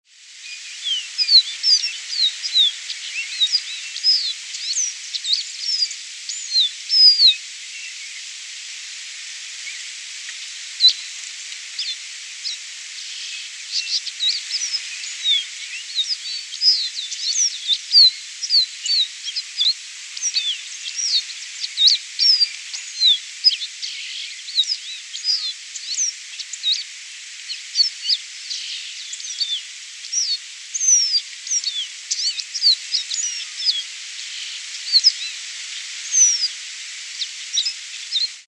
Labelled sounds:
Rufous-rumped Seedeater (Sporophila hypochroma)
- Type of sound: song
- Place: San Javier, Santa Fe, Argentina
- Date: 2004-11-23